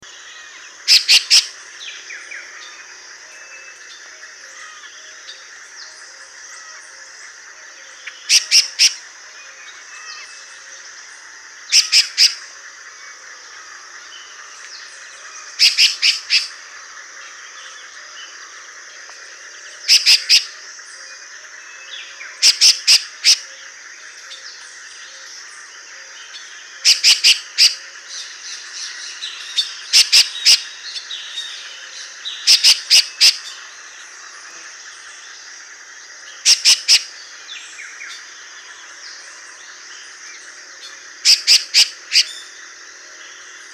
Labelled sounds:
Pale-breasted Thrush (Turdus leucomelas)
- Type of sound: call
- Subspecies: albiventer
- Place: fields S of Peperpot plantation, Meerzorg, Commewijne, Suriname
- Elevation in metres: 10
- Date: 2019-08-08 06:49